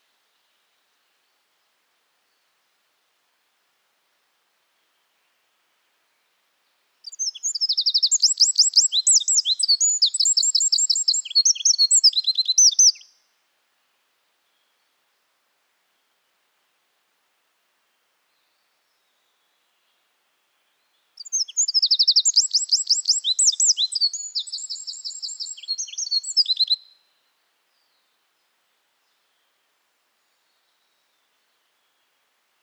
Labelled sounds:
Eurasian Wren (Troglodytes troglodytes)
- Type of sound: song